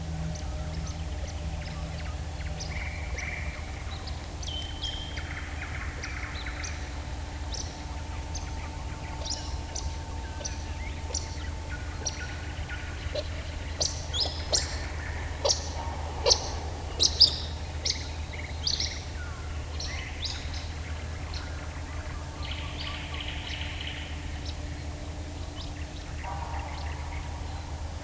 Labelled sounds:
Eurasian Woodcock (Scolopax rusticola)
- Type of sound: song
- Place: Veckholms skjutfält, Uppland, Sweden
- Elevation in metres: 40
- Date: 2021-05-21 03:59